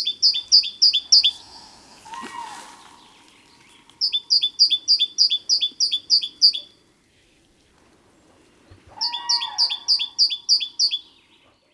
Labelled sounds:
Great Tit (Parus major)
- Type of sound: song